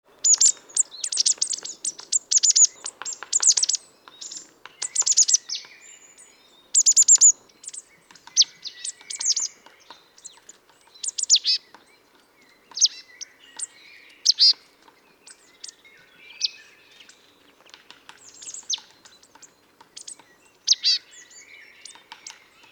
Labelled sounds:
Marsh Tit (Poecile palustris)
- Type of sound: call
- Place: Stora Valsjön, Unden, Västergötland, Sweden
- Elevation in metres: 180
- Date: 2014-03-29 16:56